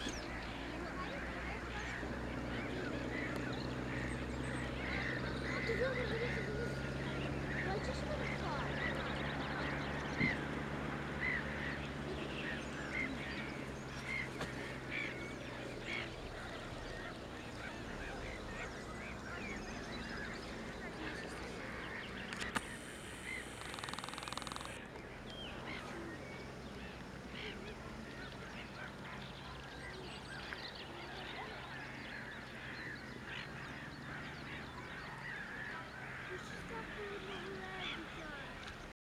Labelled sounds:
Mute Swan (Cygnus olor)
- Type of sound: call